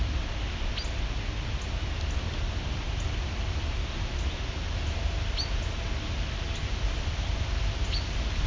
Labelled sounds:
Harris's Sparrow (Zonotrichia querula)
- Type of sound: call
- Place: Northborough, Worcester County, Massachusetts, United States
- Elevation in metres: 90
- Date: 2016-11-06 14:30